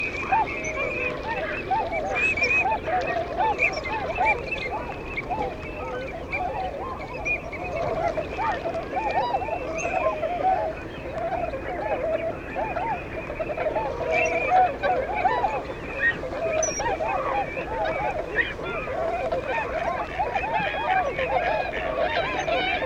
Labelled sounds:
Tundra Swan (Cygnus columbianus)
- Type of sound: call, flight call, song
- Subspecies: bewickii
- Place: Arrondissement de Bar-sur-Aube (near Radonvilliers), Aube, Grand Est, France
- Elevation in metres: 140
- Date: 2022-01-01 08:00